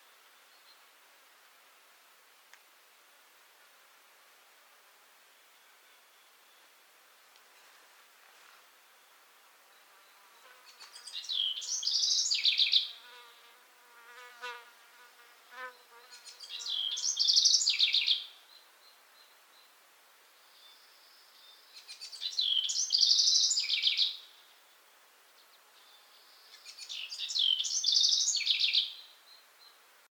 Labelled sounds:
House Wren (Troglodytes aedon)
- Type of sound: song